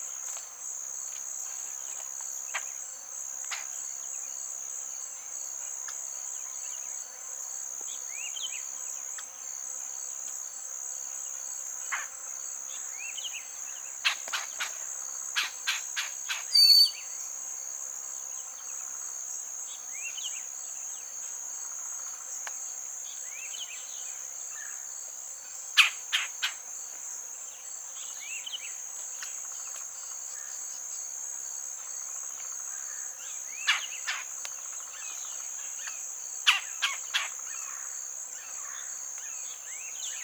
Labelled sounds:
Brown-headed Cowbird (Molothrus ater)
- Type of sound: call, flight call, song
- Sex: male
- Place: Flamingo Campground, Everglades National Park, Florida, United States
- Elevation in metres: 0
- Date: 2014-07-04 07:56
- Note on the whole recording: mostly faint calls recorded from close range, one male with three females foraging in fig tree, I only detected the male calling and singing (at 3:06), and all calls after 5:20 were male for sure, except the very last call was one of them in flight. loud Red-bellied Woodpecker in recording